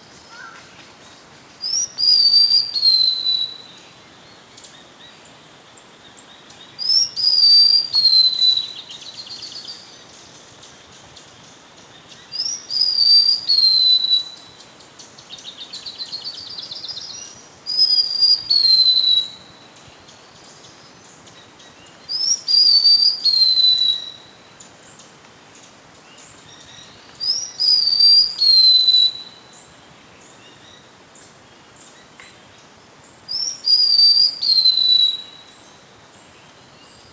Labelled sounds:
Buff-breasted Mountain Tanager (Dubusia taeniata)
- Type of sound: song